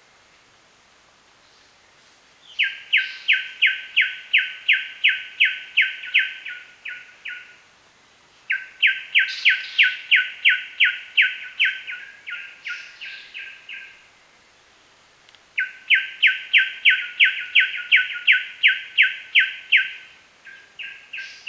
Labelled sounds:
Pin-striped Tit-Babbler (Mixornis gularis)